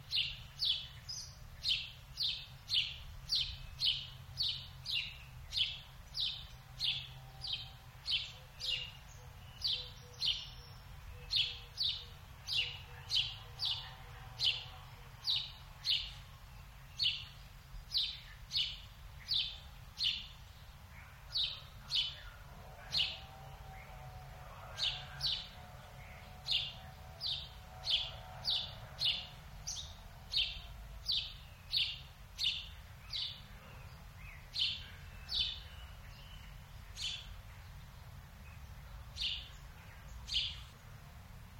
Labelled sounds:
House Sparrow (Passer domesticus)